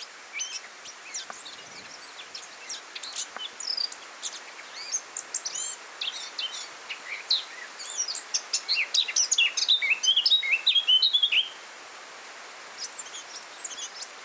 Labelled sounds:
Eurasian Blackcap (Sylvia atricapilla)
- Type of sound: song